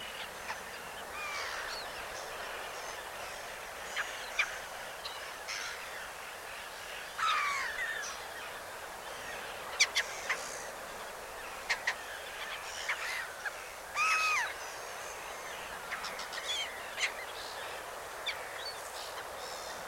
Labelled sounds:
Black-headed Gull (Chroicocephalus ridibundus)